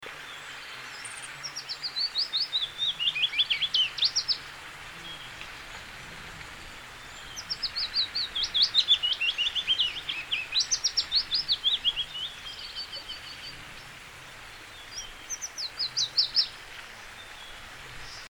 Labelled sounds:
Willow Warbler (Phylloscopus trochilus)
- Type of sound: song
- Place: Minunu Hut, Mt. Mulanje, Southern Region, Malawi
- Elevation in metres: 2000
- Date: 2023-09-30